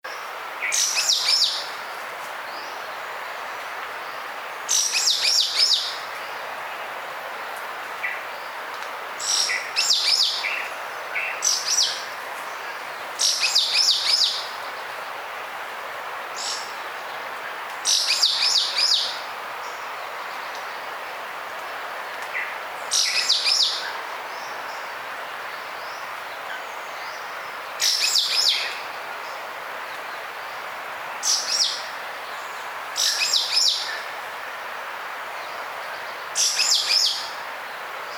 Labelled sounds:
Yellow-green Grosbeak (Caryothraustes canadensis)
- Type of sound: song
- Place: Green Trail, Reserva Ecológica de Guapiaçu, RJ, Brazil
- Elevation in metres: 170
- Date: 2017-10-16 13:30
- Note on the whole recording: Pair about 40ft away in mid-successional Atlantic rain forest